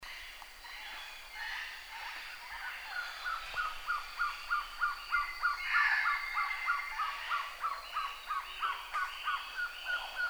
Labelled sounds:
Gartered Trogon (Trogon caligatus)
- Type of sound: song
- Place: Chan Chich lodge, Belize
- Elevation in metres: 140
- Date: 2019-03-08 06:15